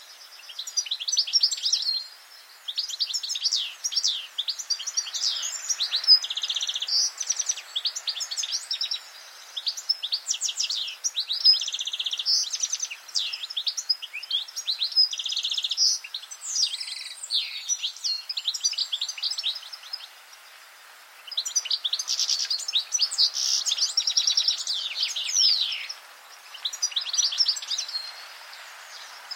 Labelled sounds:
European Goldfinch (Carduelis carduelis)
- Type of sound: song
- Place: West Dorset District (near West Bexington), Dorset, England, United Kingdom
- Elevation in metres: 50
- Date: 2018-04-07 15:00
- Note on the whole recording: High-pass filter to reduce traffic noise. Several birds seen on upper branches of beech tree